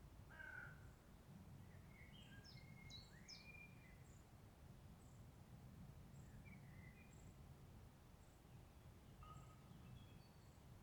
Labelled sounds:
Common Chiffchaff (Phylloscopus collybita)